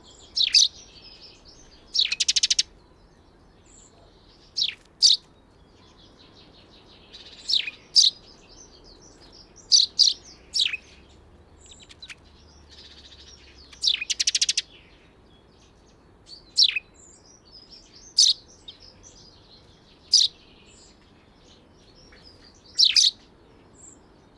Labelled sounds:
Eurasian Tree Sparrow (Passer montanus)
- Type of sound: call